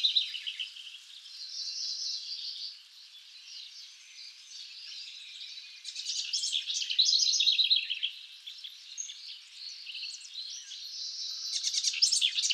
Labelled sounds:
House Wren (Troglodytes aedon)
- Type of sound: song